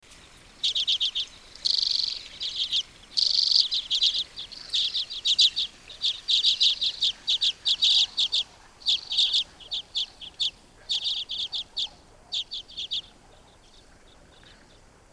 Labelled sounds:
Arctic Redpoll (Acanthis hornemanni)
- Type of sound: song
- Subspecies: exilipes
- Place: Safety Sound, Nome Census Area, Alaska, United States
- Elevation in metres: 0
- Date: 2013-05-24 13:30